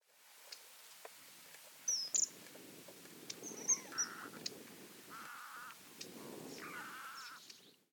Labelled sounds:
Common Kingfisher (Alcedo atthis)
- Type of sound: flight call
- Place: Marais de Remoules (Camargue), Arles, Bouches-du-Rhone, France
- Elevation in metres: 0
- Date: 2020-12-22 11:00